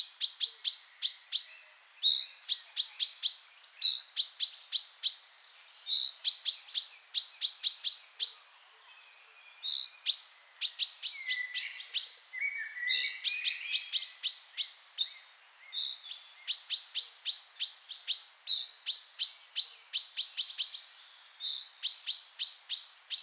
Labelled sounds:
Common Chaffinch (Fringilla coelebs)
- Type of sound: alarm call